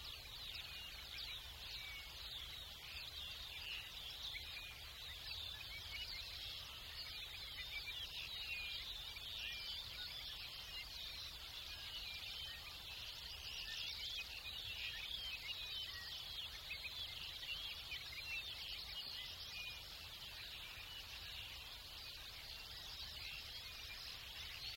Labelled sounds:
Dupont's Lark (Chersophilus duponti)
- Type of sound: song